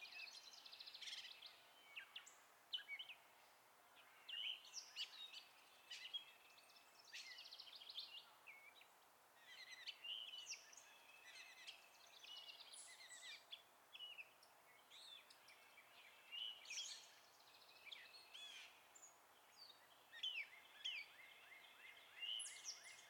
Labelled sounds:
Grey Catbird (Dumetella carolinensis)